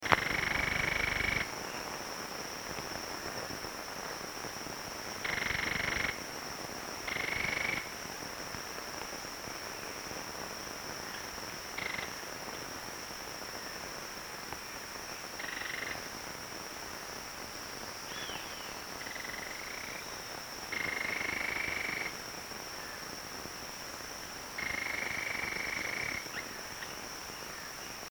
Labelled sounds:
Yellow Tyrannulet (Capsiempis flaveola)
- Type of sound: song
- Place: Misiones; Parque Nacional Iguazu, Argentina
- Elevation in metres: 190